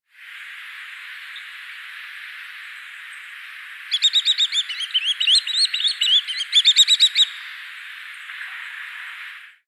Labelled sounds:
Swallow-tailed Kite (Elanoides forficatus)
- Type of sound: call
- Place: Chapare road, Cochabamba 1000 -, Bolivia
- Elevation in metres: 3000
- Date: 1994-12-28 09:30